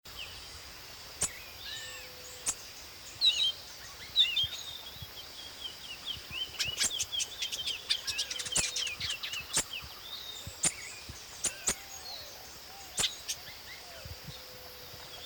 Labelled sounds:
Scarlet-rumped Tanager (Ramphocelus passerinii)
- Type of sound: call, song
- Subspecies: passerinii
- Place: Cockscomb Basin Jaguar Preserve, Dangriga Prov., Belize
- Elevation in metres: 70
- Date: 1994-03-15
- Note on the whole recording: Natural calls and songs (some seem a bit burned out by high gain?)